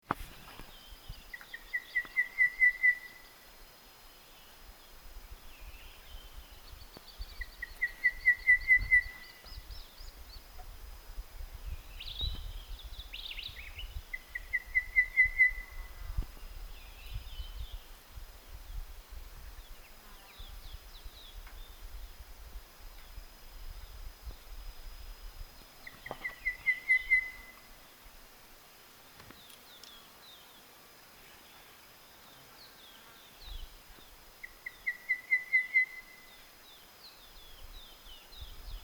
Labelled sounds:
Orange-breasted Bushshrike (Chlorophoneus sulfureopectus)
- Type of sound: song
- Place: Hwiti Mountain, Haernertsburg, Limpopo, South Africa
- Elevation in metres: 1800
- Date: 2022-11-16 14:30